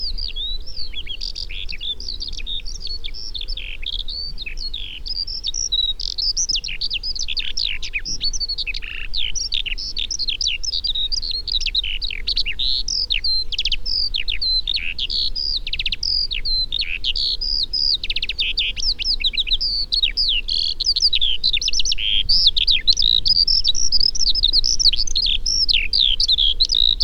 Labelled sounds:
Eurasian Skylark (Alauda arvensis)
- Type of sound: song
- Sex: male
- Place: Ryedale District (near Helperthorpe), North Yorkshire, England, United Kingdom
- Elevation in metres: 80
- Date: 2008-07-08 05:44